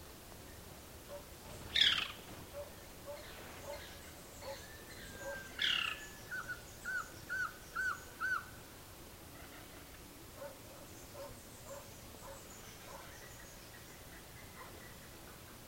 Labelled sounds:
Masked Trogon (Trogon personatus)
- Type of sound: song